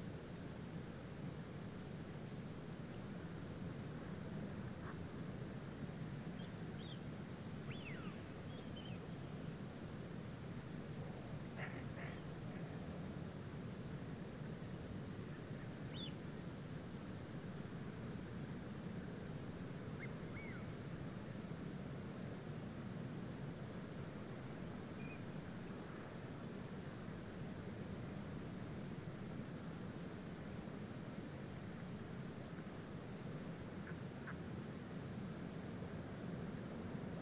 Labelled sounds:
Redwing (Turdus iliacus)
- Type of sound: nocturnal flight call